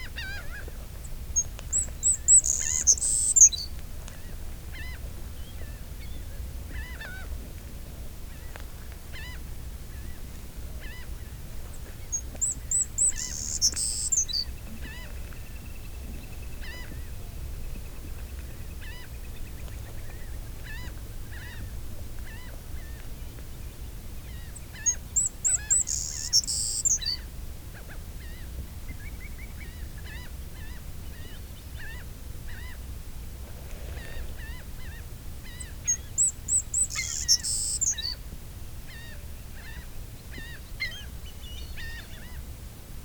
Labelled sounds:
Savannah Sparrow (Passerculus sandwichensis)
- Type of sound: song
- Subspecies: atratus
- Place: Paredones, Ahome, Sinaloa, Mexico
- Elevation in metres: 0
- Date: 2020-04-18 09:00